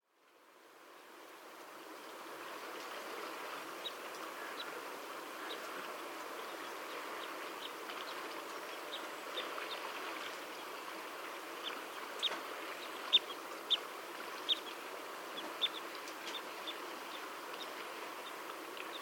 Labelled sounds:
Parrot Crossbill (Loxia pytyopsittacus)
- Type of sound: call, flight call
- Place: Hällögern; Västerbotten, Sweden
- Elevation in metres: 0
- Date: 2021-09-28 08:30